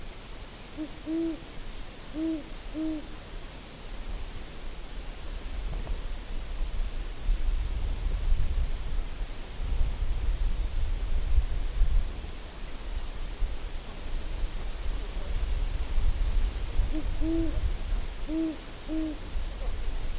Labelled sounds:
Great Horned Owl (Bubo virginianus)
- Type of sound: song
- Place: Finca Ardea Alba Robles, Jinotega, Nicaragua
- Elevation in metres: 950
- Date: 2015-09-15 18:00
- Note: Woodland, at middle canopy level. The bird flow away as I got closer